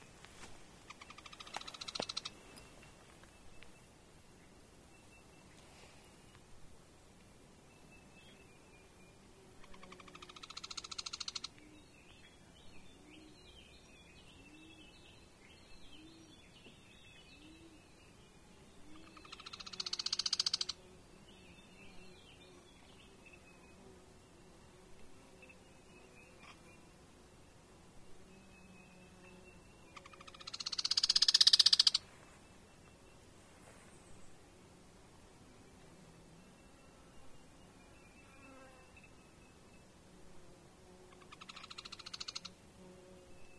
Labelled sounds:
Flammulated Treehunter (Thripadectes flammulatus)
- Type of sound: song